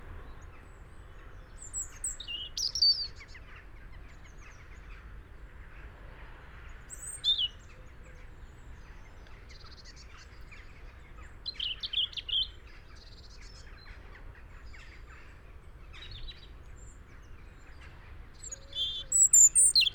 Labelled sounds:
European Robin (Erithacus rubecula)
- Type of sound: song
- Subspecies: melophilus
- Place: Ryedale District (near Helperthorpe), North Yorkshire, England, United Kingdom
- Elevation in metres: 80
- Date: 2020-01-15 08:28